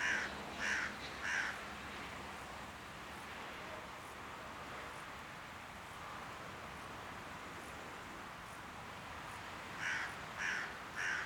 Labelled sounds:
Carrion Crow (Corvus corone)
- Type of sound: call